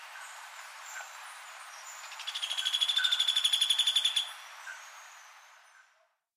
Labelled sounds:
Yellow-eared Woodpecker (Veniliornis maculifrons)
- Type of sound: call
- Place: Guapimirim, Brazil
- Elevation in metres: 30
- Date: 2015-08-27 10:30